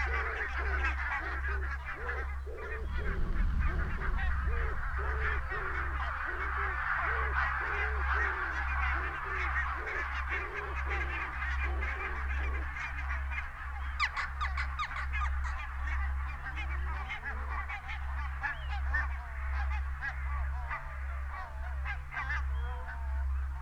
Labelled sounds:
Barnacle Goose (Branta leucopsis)